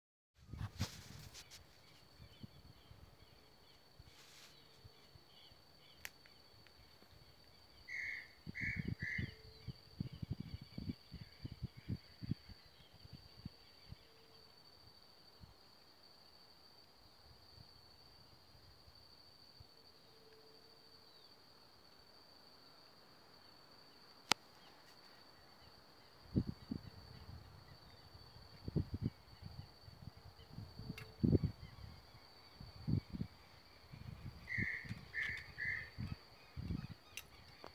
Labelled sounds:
Tataupa Tinamou (Crypturellus tataupa)
- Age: adult
- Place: Capivara, San Cristóbal, Santa Fe, Argentina
- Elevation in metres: 70
- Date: 2019-06-23 07:30